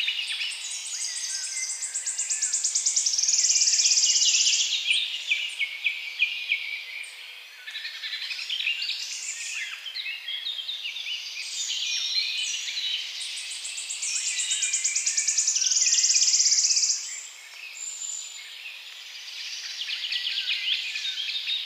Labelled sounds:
Wood Warbler (Phylloscopus sibilatrix)
- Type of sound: song